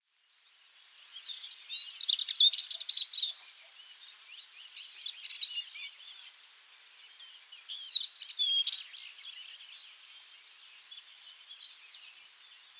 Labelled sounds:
Spectacled Warbler (Curruca conspicillata)
- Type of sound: song
- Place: Santo António (near Curral Das Freiras), Madeira, Portugal
- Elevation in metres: 1600
- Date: 2022-07-10 13:00